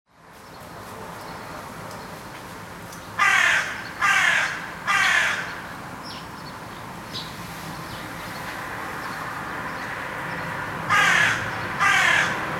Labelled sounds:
Carrion Crow (Corvus corone)
- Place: Zheleznogorsk, Zheleznogorsk, Krasnoyarskiy kray, Russian Federation
- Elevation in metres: 150
- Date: 2020-07-08 06:00